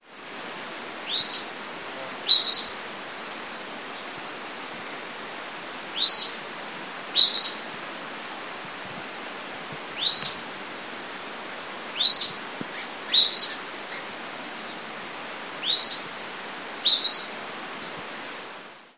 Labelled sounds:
Grey-bellied Spinetail (Synallaxis cinerascens)
- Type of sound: song
- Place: São Francisco Xavier, São José dos Campos, São Paulo state, Brazil
- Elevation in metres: 1300
- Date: 2013-08-22 09:00